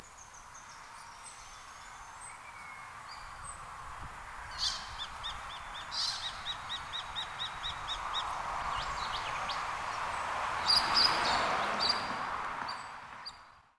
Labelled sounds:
Brown Goshawk (Accipiter fasciatus)
- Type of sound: call
- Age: adult
- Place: Hopkins Road, Nowergup, City of Wanneroo, Western Australia, Australia
- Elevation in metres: 50
- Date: 2022-08-21 09:30